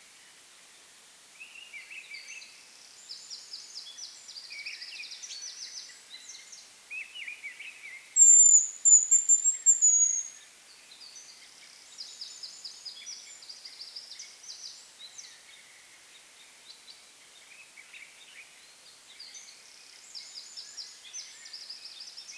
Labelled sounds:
Hazel Grouse (Tetrastes bonasia)
- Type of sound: song